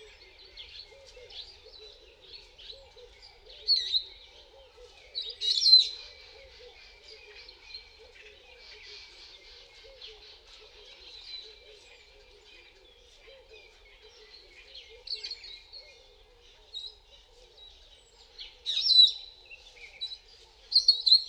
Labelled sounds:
Meyer's Parrot (Poicephalus meyeri)
- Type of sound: call